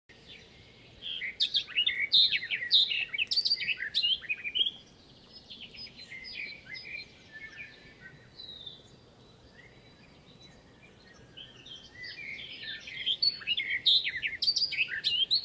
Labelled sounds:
Barred Warbler (Curruca nisoria)
- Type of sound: call, song
- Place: Dahme-Spreewald (near Heidesee), Brandenburg, Germany
- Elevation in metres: 40
- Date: 2016-06-09 04:40